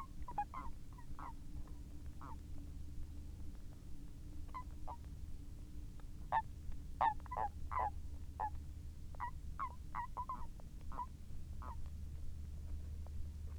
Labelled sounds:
Common Toad (Bufo bufo)
- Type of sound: advertisement call